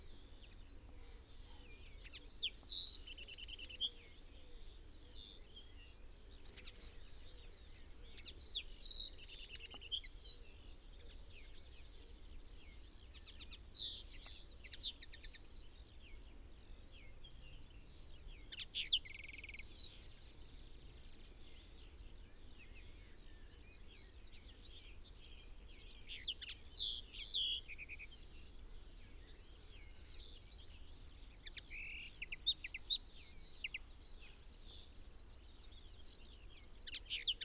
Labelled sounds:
Common Linnet (Linaria cannabina)
- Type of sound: song
- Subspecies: cannabina
- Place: Ryedale District, (near Helperthorpe), North Yorkshire, England, United Kingdom
- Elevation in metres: 80
- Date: 2021-06-03 05:40